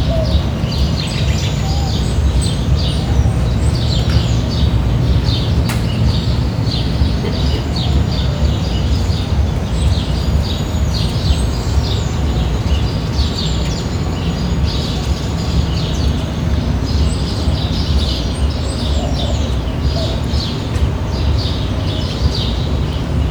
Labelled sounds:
White-winged Dove (Zenaida asiatica)
- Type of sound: song